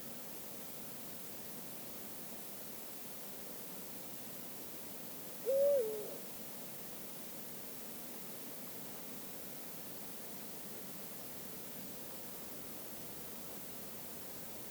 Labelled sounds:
Eurasian Eagle-Owl (Bubo bubo)
- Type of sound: song